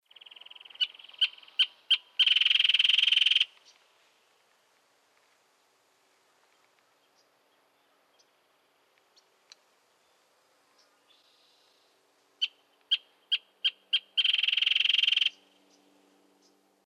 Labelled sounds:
Wrentit (Chamaea fasciata)
- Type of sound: song
- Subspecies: henshawi
- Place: Sweetwater River, SDNWR, San Diego County, United States
- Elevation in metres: 100
- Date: 2001-02-03 09:20